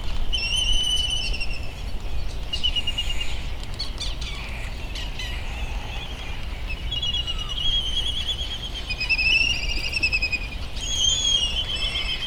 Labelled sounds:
Laysan Albatross (Phoebastria immutabilis)